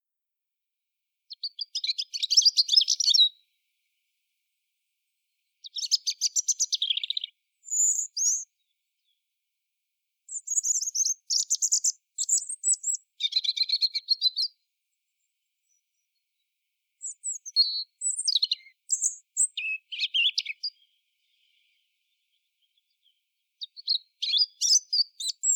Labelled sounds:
European Robin (Erithacus rubecula)
- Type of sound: song
- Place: Essen-Werden, Ruhrgebiet, Nordrhein-Westfalen, Germany
- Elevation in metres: 90
- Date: 2017-02-03 18:00